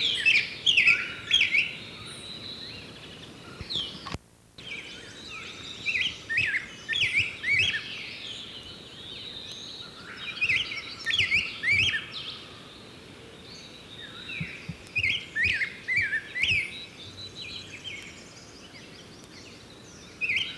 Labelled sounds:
Golden Grosbeak (Pheucticus chrysogaster)
- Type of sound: song